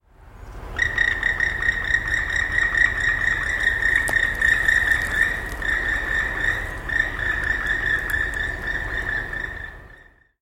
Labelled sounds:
Black Woodpecker (Dryocopus martius)
- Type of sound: flight call
- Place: Berlin, Berlin, Germany
- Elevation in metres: 70
- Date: 2010-05-12 00:00